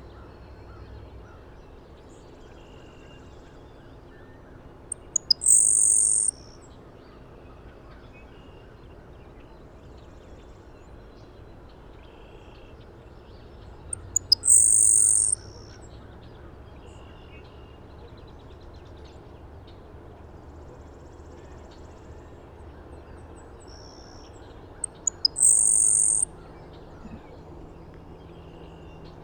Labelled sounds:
Grasshopper Sparrow (Ammodramus savannarum)
- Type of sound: song